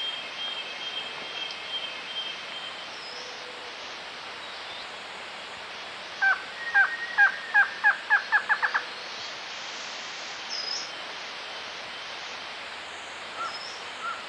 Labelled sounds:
Northern Slaty Antshrike (Thamnophilus punctatus)
- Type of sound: song